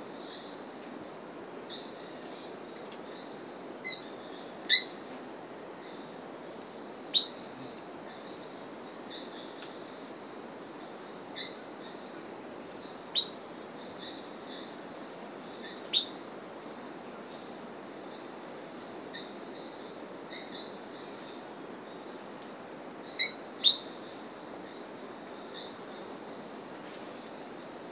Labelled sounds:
Silver-beaked Tanager (Ramphocelus carbo)
- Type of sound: call